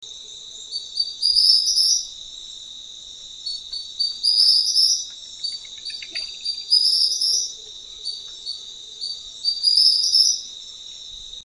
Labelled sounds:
Tropical Kingbird (Tyrannus melancholicus)
- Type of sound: song
- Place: Canopy Tower, Panama
- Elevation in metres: 240
- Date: 2001-05-25